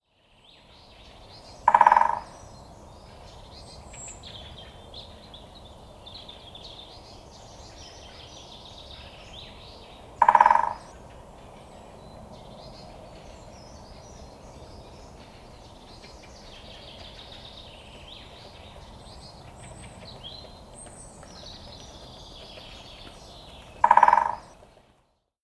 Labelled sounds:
Great Spotted Woodpecker (Dendrocopos major)
- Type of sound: drumming
- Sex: male
- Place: Verdalsora, Verdal, Nord-Trøndelag, Norway
- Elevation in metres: 0
- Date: 2015-04-27 07:00